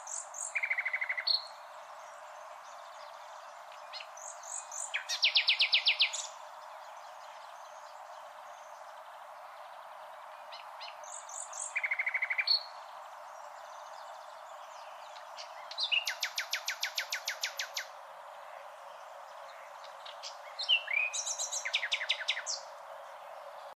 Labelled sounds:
Common Nightingale (Luscinia megarhynchos)
- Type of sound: song